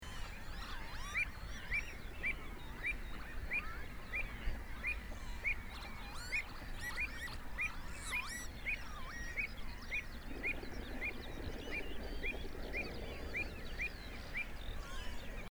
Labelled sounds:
Pied Avocet (Recurvirostra avosetta)
- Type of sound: call
- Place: Frampton Marsh, Lincolnshire, United Kingdom
- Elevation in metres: 10
- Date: 2020-03-16 07:00
- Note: Calls from bird on scrapes